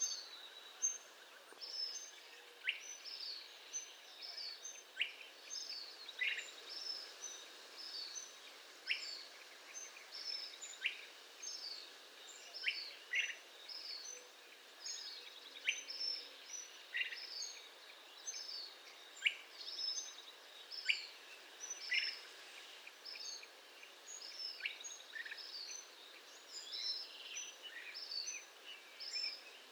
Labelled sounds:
Brown-crested Flycatcher (Myiarchus tyrannulus)